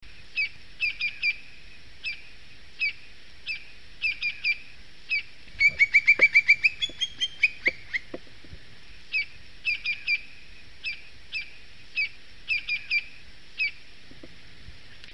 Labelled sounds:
Campo Flicker (Colaptes campestris)
- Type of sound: call, song
- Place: Londrina - PR, Brazil
- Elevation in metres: 600
- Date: 2010-05-07 9:28